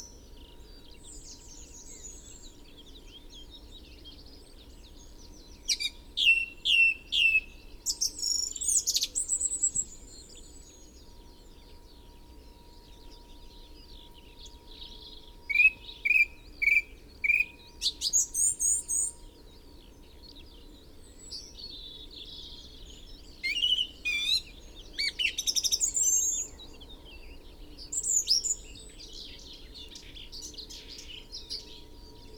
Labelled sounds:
Song Thrush (Turdus philomelos)
- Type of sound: song